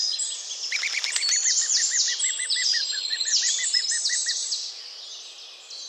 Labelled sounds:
Stock Dove (Columba oenas)
- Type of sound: song, wing beats
- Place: Ville-d'Avray, Hauts-de-Seine, Île-de-France, France
- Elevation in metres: 130
- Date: 2020-04-04 07:00